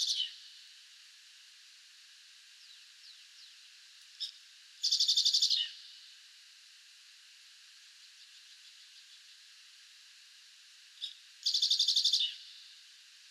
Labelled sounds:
Canyon Towhee (Melozone fusca)
- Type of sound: dawn song